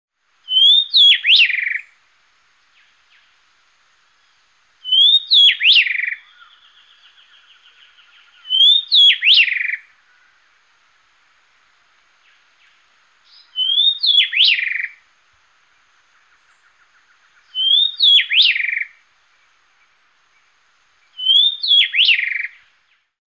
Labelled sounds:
Rufous-breasted Wren (Pheugopedius rutilus)
- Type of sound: song
- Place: Morrocoy NP, Falcon, Venezuela
- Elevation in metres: 0
- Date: 1997-02-10 09:00
- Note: ID certainty 100%. (Archiv. tape 53 side B track 4 seq. A)